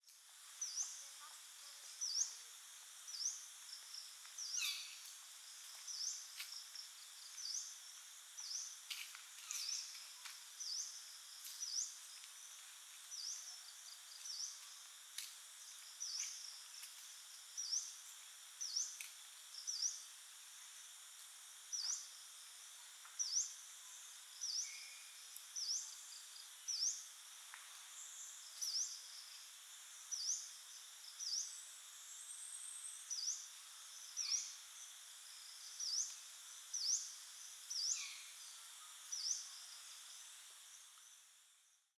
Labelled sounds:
Yellow-browed Warbler (Phylloscopus inornatus)
- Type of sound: call
- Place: Chidiya Tapu Biological Park, South Andaman, India
- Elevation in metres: 40
- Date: 2022-12-11 14:00